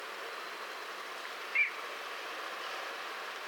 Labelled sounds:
Little Bittern (Ixobrychus minutus)
- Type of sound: nocturnal flight call
- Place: Plaça Vila VNG - Catalunya, Spain
- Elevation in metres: 20
- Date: 2021-05-13 23:18